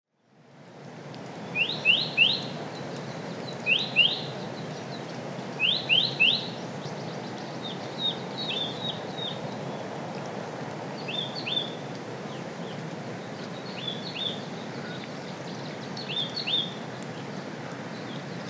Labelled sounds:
Green Shrike-babbler (Pteruthius xanthochlorus)
- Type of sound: song
- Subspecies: xanthochlorus
- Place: Polangpati, Rasuwa, Bagmati Province, Nepal
- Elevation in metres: 3100
- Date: 2023-03-06 09:00